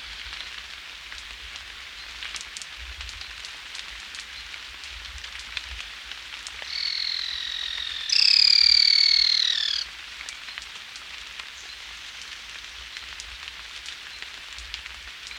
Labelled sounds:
Rufous-headed Pygmy Tyrant (Pseudotriccus ruficeps)
- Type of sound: song